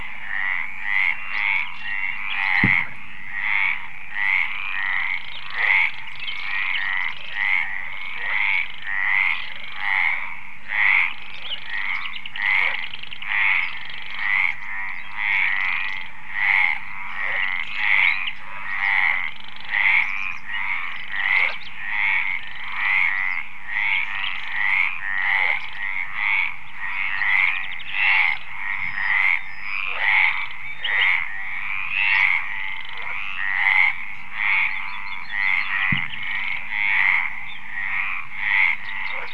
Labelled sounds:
Baillon's Crake (Zapornia pusilla)
- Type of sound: call, song
- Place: Arles, Bouches-du-Rhône, Provence-Alpes-Côte d'Azur, France
- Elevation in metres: 0
- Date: 2020-04-22 02:00